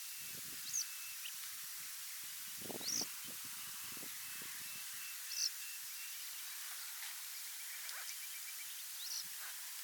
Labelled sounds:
Western Yellow Wagtail (Motacilla flava)
- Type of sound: call
- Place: Porto Tolle, Provincia di Rovigo, Veneto, Italy
- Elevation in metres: 0
- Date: 2019-05-24 8:20
- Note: habitat: farmland (alfalfa field)